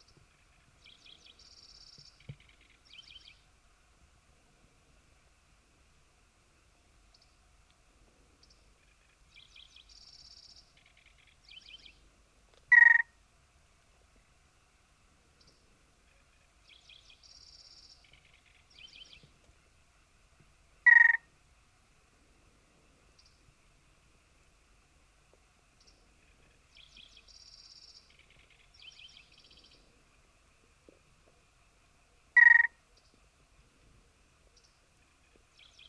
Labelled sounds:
Swinhoe's Rail (Coturnicops exquisitus)
- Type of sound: song